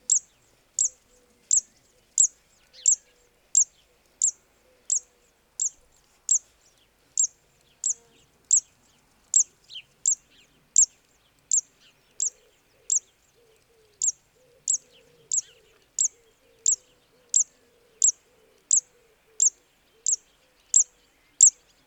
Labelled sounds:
Zitting Cisticola (Cisticola juncidis)
- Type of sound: song